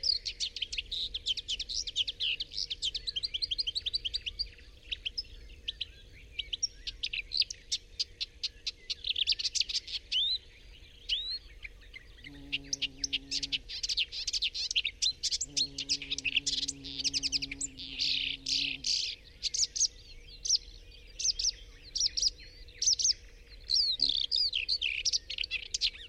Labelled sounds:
Marsh Warbler (Acrocephalus palustris)
- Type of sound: song